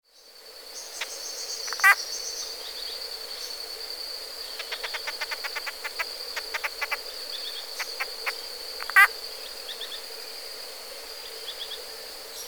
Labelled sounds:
Rio de Janeiro Antbird (Cercomacra brasiliana)
- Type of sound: song
- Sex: male
- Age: adult
- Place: Mata do Charme, Boa Nova-BA, Bahia, Brazil
- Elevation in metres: 800
- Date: 2020-07-14 08:00